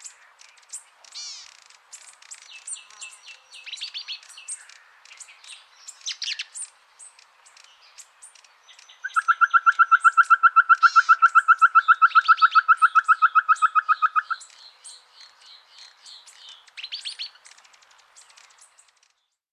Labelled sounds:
Pacific Pygmy Owl (Glaucidium peruanum)
- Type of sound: song